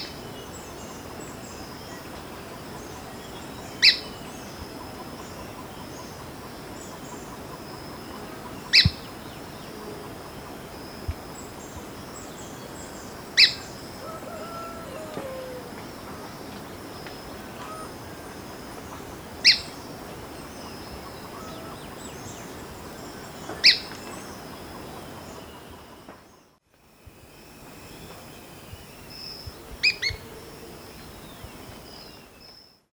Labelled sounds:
Sulphur-bellied Tyrannulet (Mecocerculus minor)